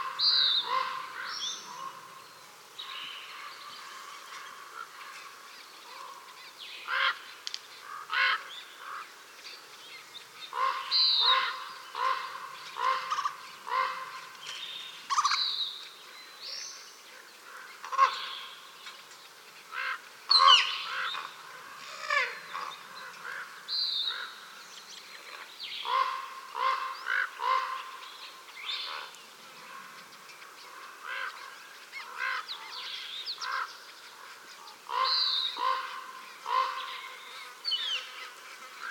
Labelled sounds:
Northern Raven (Corvus corax)
- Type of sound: call